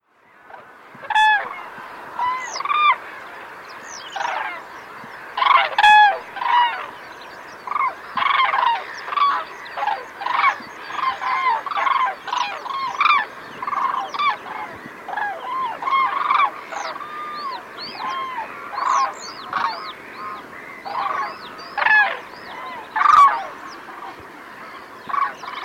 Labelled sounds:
Common Crane (Grus grus)
- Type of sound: call, flight call
- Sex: female, male
- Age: adult
- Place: Hjälstaviken, Sweden
- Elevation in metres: 80
- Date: 2021-05-02 12:00
- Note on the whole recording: A flock of birds drifting overhead calling